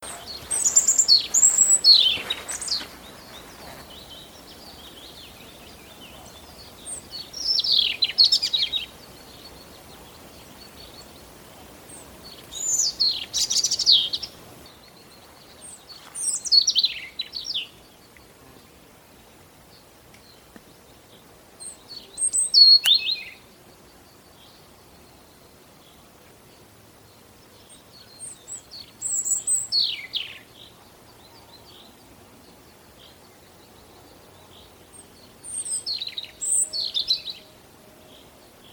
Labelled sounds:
European Robin (Erithacus rubecula)
- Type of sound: song
- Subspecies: rubecula
- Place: Kuligow, Mazowieckie region, Poland
- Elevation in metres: 60
- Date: 2009-04-13